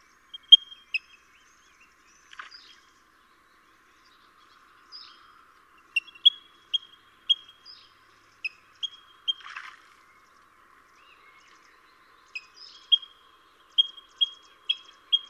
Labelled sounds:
Little Grebe (Tachybaptus ruficollis)
- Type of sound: alarm call